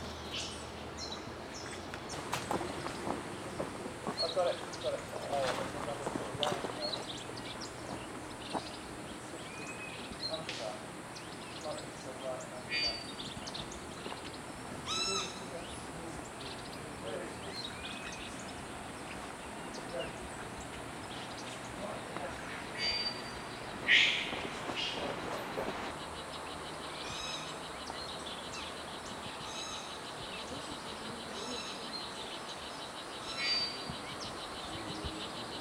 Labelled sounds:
Three-wattled Bellbird (Procnias tricarunculatus)
- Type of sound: song